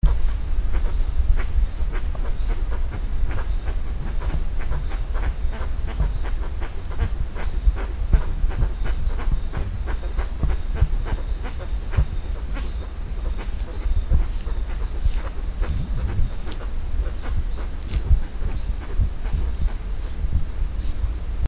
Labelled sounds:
Rusty-margined Guan (Penelope superciliaris)
- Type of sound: alarm call
- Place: Estação Veracruz, Porto Seguro, BA, Brazil
- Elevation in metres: 70
- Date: 2012-10-19 06:30